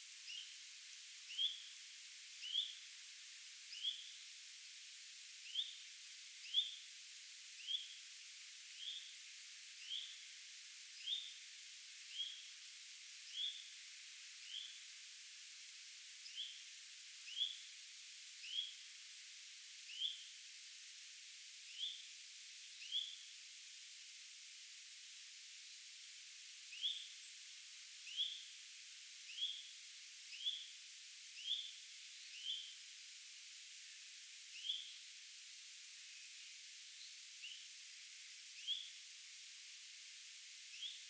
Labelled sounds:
Common Chiffchaff (Phylloscopus collybita)
- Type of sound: call